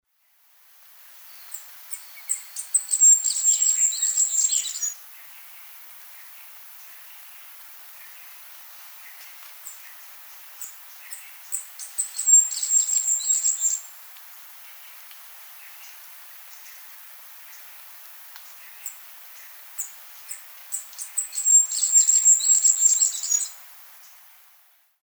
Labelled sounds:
Masked Flowerpiercer (Diglossa cyanea)
- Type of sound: song
- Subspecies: cyanea
- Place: Loja: Cajanuma, Ecuador
- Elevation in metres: 2750